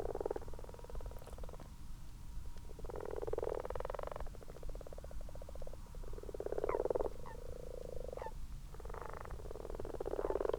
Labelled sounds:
Common Frog (Rana temporaria)
- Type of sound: advertisement call